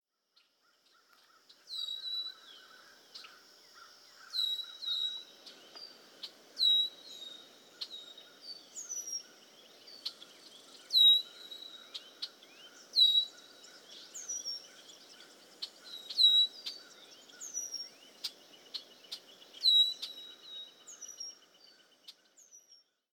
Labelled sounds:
Red-winged Blackbird (Agelaius phoeniceus)
- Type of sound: alarm call
- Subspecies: phoeniceus
- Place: Skidaway Island, Chatham County, GA USA, United States
- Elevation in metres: 0
- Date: 2020-05-24 07:00
- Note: Nesting in low lying vegetation next to freshwater lagoon. Interesting alarm call. A loud single 'seer' between 4 and 5kHz with harmonics stretching well beyond 16kHz